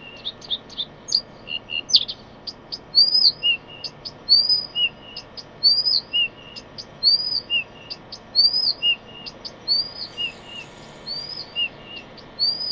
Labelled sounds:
Blyth's Reed Warbler (Acrocephalus dumetorum)
- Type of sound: song